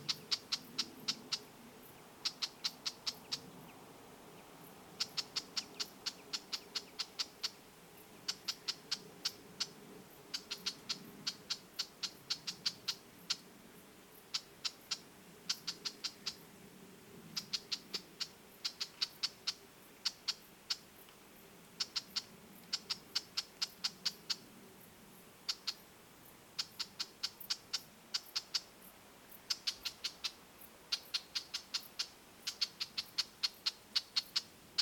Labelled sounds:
Red-backed Shrike (Lanius collurio)
- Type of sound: alarm call